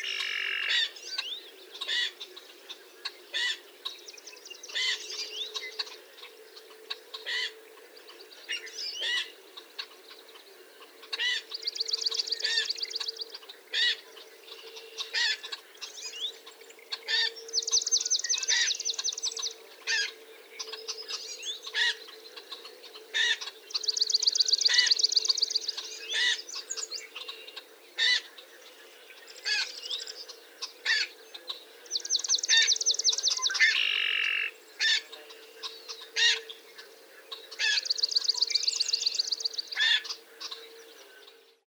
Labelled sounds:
Virginia Rail (Rallus limicola)
- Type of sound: alarm call